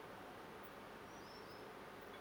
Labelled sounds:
Common Sandpiper (Actitis hypoleucos)
- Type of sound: flight call
- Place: Trédrez-Locquémeau, Côtes-d'Armor, Bretagne, France
- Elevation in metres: 10
- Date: 2019-08-27 02:00